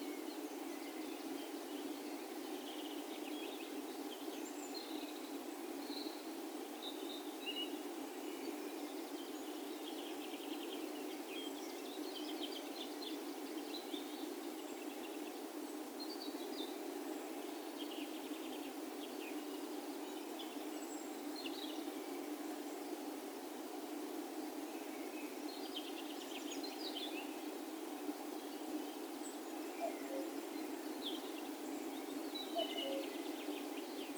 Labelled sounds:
European Robin (Erithacus rubecula)
- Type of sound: song